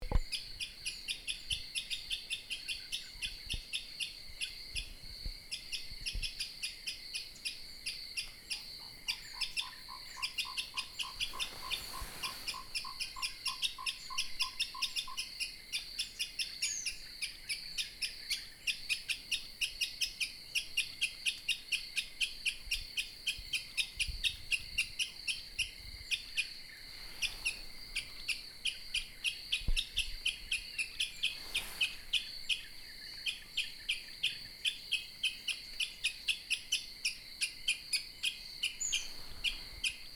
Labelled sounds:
Yellow-whiskered Greenbul (Eurillas latirostris)
- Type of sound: alarm call
- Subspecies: latirostris
- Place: Gran Caldera de Luba (Acampamento Norte y Senderos), Equatorial Guinea
- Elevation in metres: 1100
- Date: 2016-01-27 07:30